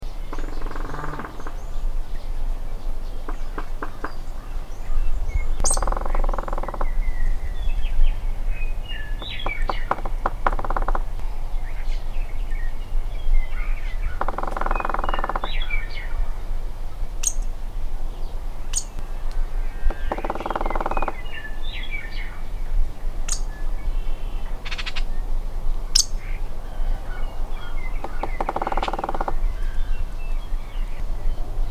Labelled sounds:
Lewis's Woodpecker (Melanerpes lewis)
- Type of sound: drumming
- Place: Mancos, Montezuma Co., Colorado, United States
- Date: 2007-05-27 10:15
- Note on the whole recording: territorial drum given by the male